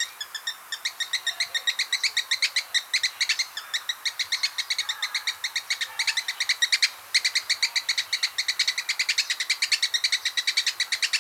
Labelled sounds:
Des Murs's Wiretail (Sylviorthorhynchus desmurii)
- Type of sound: alarm call